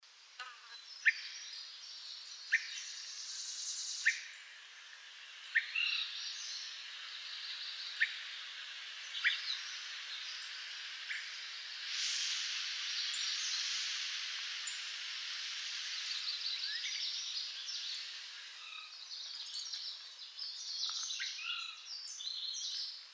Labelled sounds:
Swainson's Thrush (Catharus ustulatus)
- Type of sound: call
- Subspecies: swainsoni
- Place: Moberly Lake Provincial Park, near Chetwynd, British Columbia, Canada
- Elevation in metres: 700
- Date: 2014-06-20 08:51
- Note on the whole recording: Individual No 2 recorded today, 1st recording of it